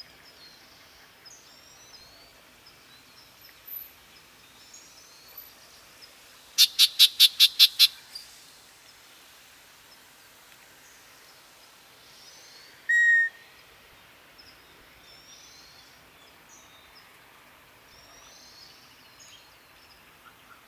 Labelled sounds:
Yellow-breasted Chat (Icteria virens)
- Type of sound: song